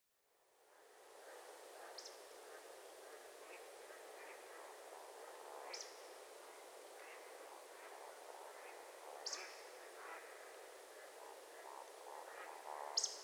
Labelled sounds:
Eurasian Woodcock (Scolopax rusticola)
- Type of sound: flight call, nocturnal flight call, song
- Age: adult
- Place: Gmina Augustów (near Augustów), Augustów County, Podlaskie Voivodeship, Poland
- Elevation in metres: 120
- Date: 2023-12-15 20:00